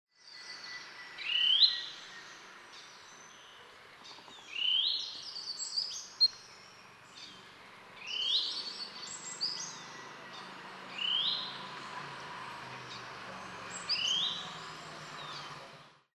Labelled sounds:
Chestnut-bellied Nuthatch (Sitta cinnamoventris)
- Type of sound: call
- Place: Mohan area, Corbett NP buffer zone, Uttarakhand, India
- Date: 2019-04-09 11:30